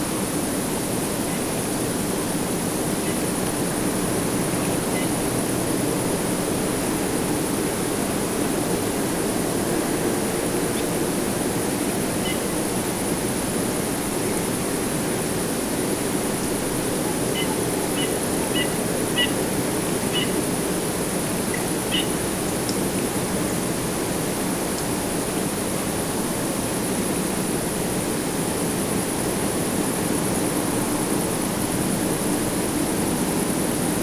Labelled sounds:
Black-winged Stilt (Himantopus himantopus)
- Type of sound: nocturnal flight call
- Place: La Roche-sur-Yon, Vendée, Pays de la Loire, France
- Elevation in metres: 60
- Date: 2020-06-28 01:04
- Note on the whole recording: SM4 High pass filter 220 Hz Pre-Amp 26 dB Gain 16 dB